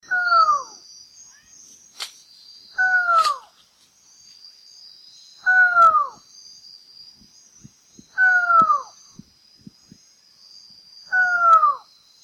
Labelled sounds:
Collared Forest Falcon (Micrastur semitorquatus)
- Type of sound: song
- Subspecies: naso
- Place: Finca Las Palmas, Danlí, Honduras
- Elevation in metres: 900
- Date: 2014-08-13 18:00